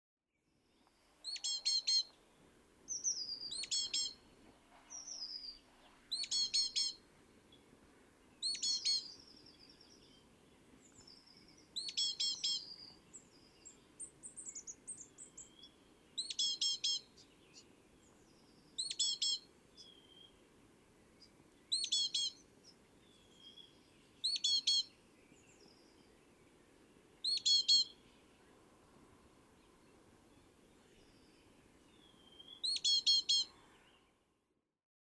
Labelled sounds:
Great Tit (Parus major)
- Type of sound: song
- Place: Helgøya, Ringsaker, Hedmark, Norway
- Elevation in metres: 280
- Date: 2018-04-19 15:17